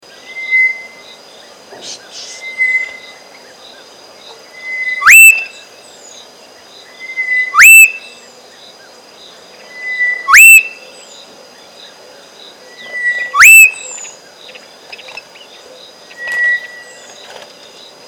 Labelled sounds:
Southern Boubou (Laniarius ferrugineus)
- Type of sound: duet, song
- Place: Kurisa Moya, Tzaneen, Limpopo, South Africa
- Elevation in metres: 1500
- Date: 2019-01-16 08:00